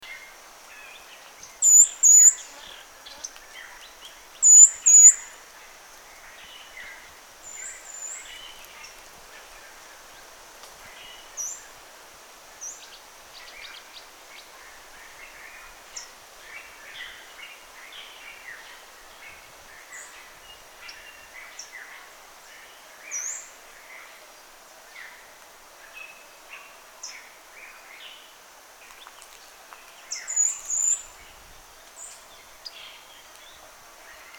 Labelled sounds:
African Spotted Creeper (Salpornis salvadori)
- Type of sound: call
- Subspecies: salvadori
- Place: Dzalamyama, rocky ridge s of Forst Lodge, Central Region, Malawi
- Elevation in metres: 1400
- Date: 2015-11-27 08:10